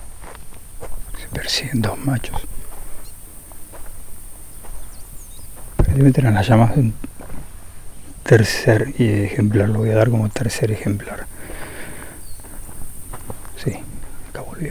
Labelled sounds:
Ibera Seedeater (Sporophila digiacomoi)
- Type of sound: call